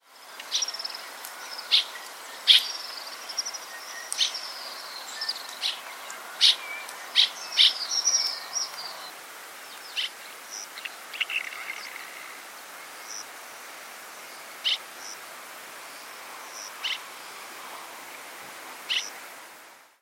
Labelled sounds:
Greater Striped Swallow (Cecropis cucullata)
- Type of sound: call, flight call, song
- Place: Fish River mouth, Eastern Cape, South Africa
- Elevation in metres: 40
- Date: 2019-11-15 09:30